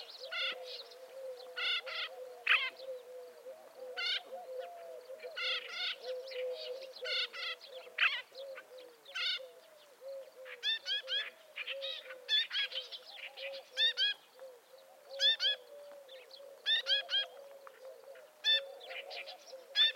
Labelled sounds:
Basra Reed Warbler (Acrocephalus griseldis)
- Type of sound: song